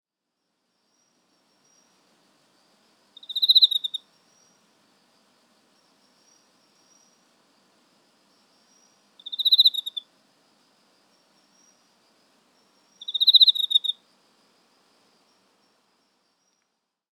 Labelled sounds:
Teleogryllus emma
- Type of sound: calling song
- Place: Tianlin Community, Shanghai, China
- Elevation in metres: 10
- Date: 2023-08-15 01:48